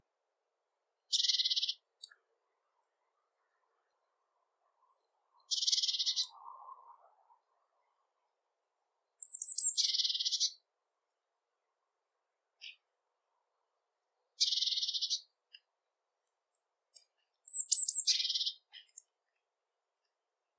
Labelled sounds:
Eurasian Blue Tit (Cyanistes caeruleus)
- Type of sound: alarm call
- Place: Kuortti, Pertunmaa, Southern Savonia, Finland
- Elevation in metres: 130
- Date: 2016-02-07 08:21